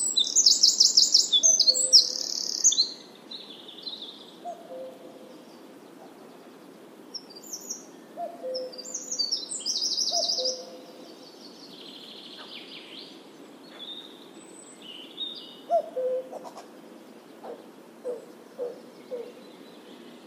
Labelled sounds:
Common Cuckoo (Cuculus canorus)